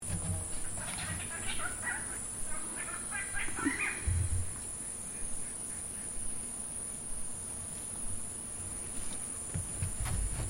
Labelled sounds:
Swamp Palm Bulbul (Thescelocichla leucopleura)
- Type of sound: song
- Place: Lobeke National Park, Gran Savanna, platform, Cameroon
- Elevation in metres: 400
- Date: 2019-03-14 16:00
- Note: Same group as XC489883. But five minutes later